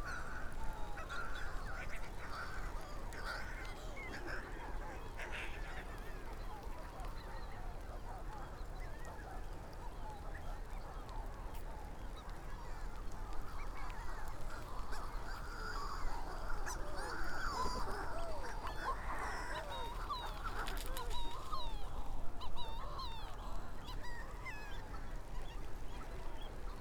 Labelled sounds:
Manx Shearwater (Puffinus puffinus)
- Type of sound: call